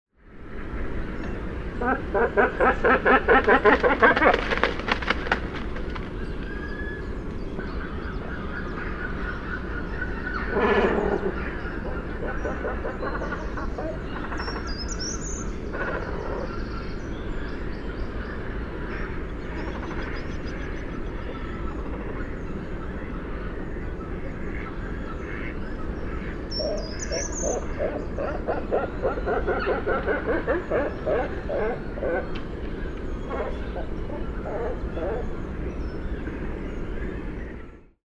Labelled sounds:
Great Cormorant (Phalacrocorax carbo)
- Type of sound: call
- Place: Woumen, West-Vlaanderen, Belgium
- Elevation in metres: 0
- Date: 2021-03-02 13:30